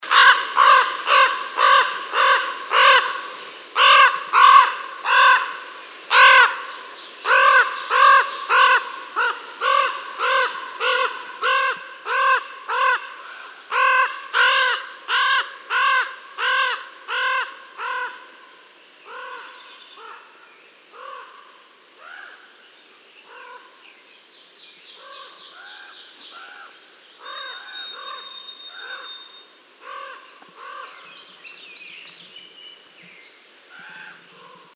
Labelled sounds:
Northern Raven (Corvus corax)
- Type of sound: call
- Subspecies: principalis
- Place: Big Lake, near Chetwynd, British Columbia, Canada
- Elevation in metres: 700
- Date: 2014-06-19 05:16
- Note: family group of four flying up off the road